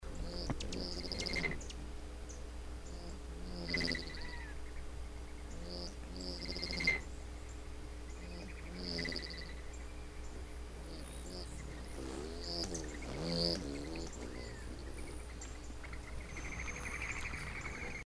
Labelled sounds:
Black-chinned Hummingbird (Archilochus alexandri)
- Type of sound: call
- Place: Portal, Arizona, United States
- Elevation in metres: 1400
- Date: 2013-04-19 16:54
- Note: four display dives followed by two shuttle displays (BNA terminology) (high intensity wing buzz); background chips of Rufous Hummingbird, wingbeats of flock of Mourning Dove flushing